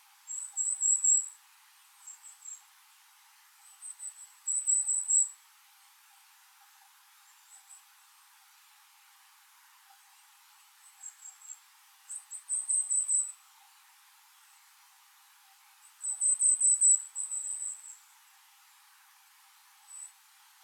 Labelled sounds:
Long-tailed Tit (Aegithalos caudatus)
- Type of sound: call